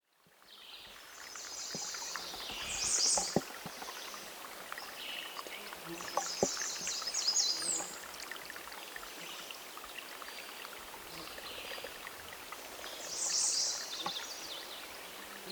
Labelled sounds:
American Redstart (Setophaga ruticilla)
- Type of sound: song
- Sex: male
- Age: adult
- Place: Saddleback Mtn Rd, Franklin Cty, Maine, United States
- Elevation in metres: 600
- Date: 2017-06-09 10:45
- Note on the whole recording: natural vocalization in swampy area